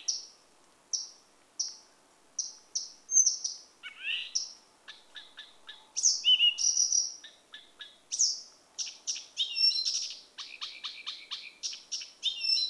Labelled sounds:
Blyth's Reed Warbler (Acrocephalus dumetorum)